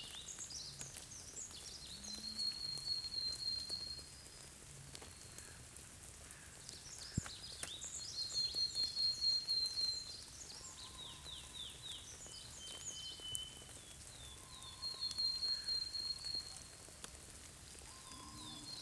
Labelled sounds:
Willow Tit (Poecile montanus)